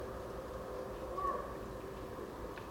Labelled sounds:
Eurasian Bittern (Botaurus stellaris)
- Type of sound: nocturnal flight call
- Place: Great Britain (near Bristol), Bristol City, England, United Kingdom
- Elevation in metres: 60
- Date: 2021-05-01 00:27
- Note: Hi-Sound Dodotronic stereo parabola with Tascam DR07X